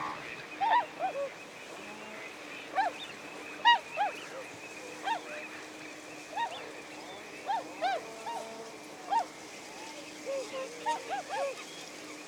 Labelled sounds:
Tundra Swan (Cygnus columbianus)
- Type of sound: call
- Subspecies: bewickii
- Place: Arrondissement de Bar-sur-Aube (near Radonvilliers), Aube, Grand Est, France
- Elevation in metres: 140
- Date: 2022-01-01 08:00